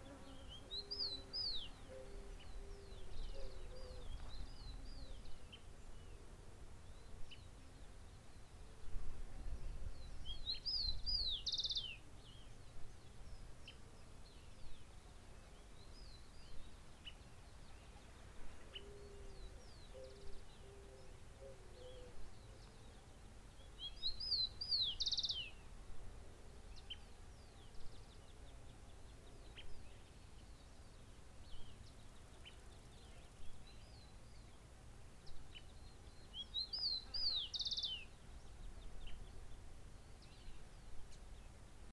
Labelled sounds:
Rufous-collared Sparrow (Zonotrichia capensis)
- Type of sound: song